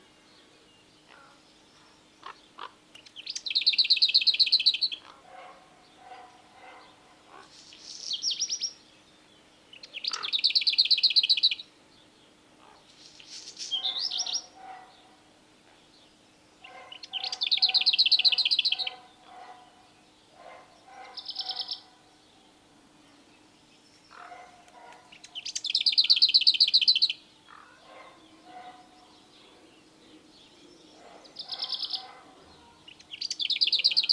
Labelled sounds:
Lesser Whitethroat (Curruca curruca)
- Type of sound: song
- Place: Gmina Krzemieniewo (near Bojanice), leszczyński, Wielkopolskie, Poland
- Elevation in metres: 100
- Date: 2022-05-02 05:10